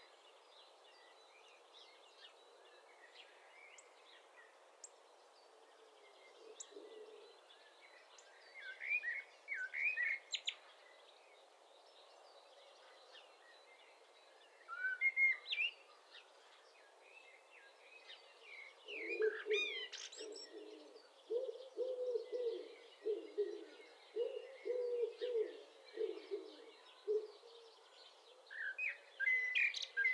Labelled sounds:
Common Blackbird (Turdus merula)
- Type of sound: song